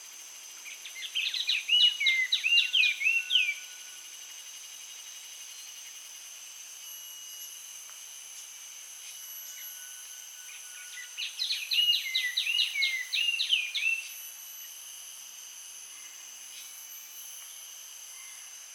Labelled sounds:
Sooty-capped Babbler (Malacopteron affine)
- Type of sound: song
- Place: Lenggor, Mersing District (near Kahang), Johor, Malaysia
- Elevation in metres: 60
- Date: 2023-04-30 07:24